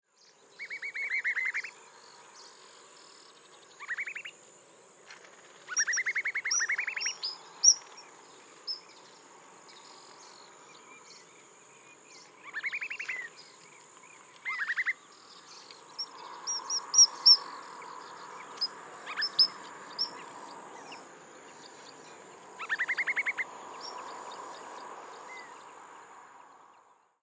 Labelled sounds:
Afghan Babbler (Argya huttoni)
- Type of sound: alarm call, begging call
- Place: Horolazim wetland, Khuzestan Province, Iran
- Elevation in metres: 0
- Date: 2017-04-14 09:37